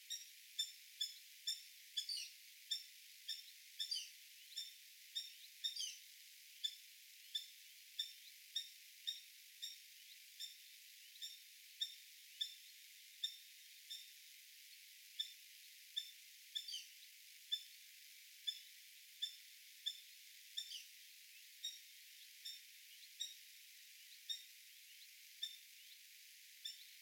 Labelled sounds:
Eurasian Hobby (Falco subbuteo)
- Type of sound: begging call, call, hatchling or nestling
- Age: adult, nestling
- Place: Leer (Ostfriesland) (near Uplengen), Niedersachsen, Germany
- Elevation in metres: 10
- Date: 2021-07-23 17:30
- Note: Adult bird calling next to it's nest. Hatchlings/young juveniles seem to answer